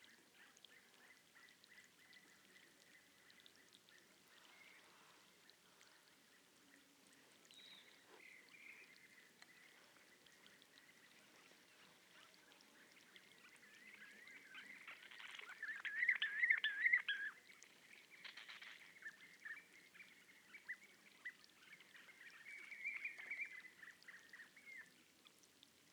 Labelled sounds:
Common Ringed Plover (Charadrius hiaticula)